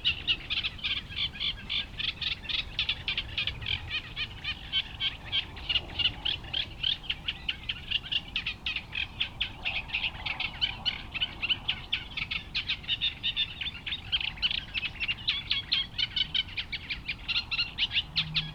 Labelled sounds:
Eurasian Reed Warbler (Acrocephalus scirpaceus)
- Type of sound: song